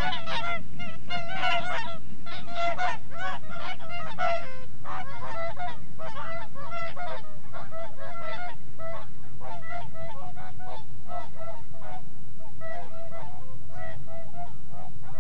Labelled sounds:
Whooper Swan (Cygnus cygnus)
- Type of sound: flight call